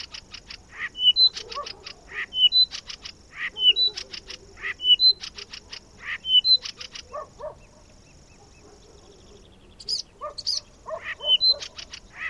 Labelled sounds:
Blyth's Reed Warbler (Acrocephalus dumetorum)
- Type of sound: song